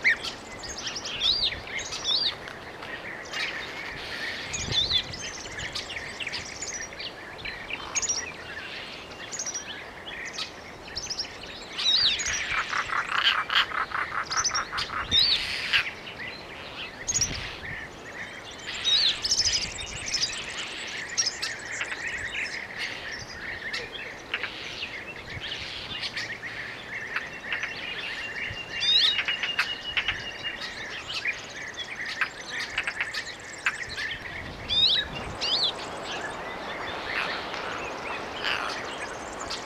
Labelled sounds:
European Roller (Coracias garrulus)